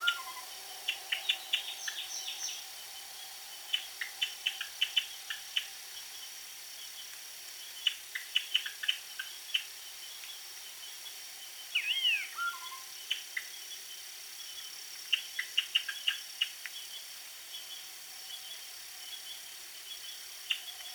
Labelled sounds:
Rusty-fronted Tody-Flycatcher (Poecilotriccus latirostris)
- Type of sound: song
- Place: Rosário Oeste, Mato Grosso, Brazil
- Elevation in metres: 200
- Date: 2013-11-23 06:58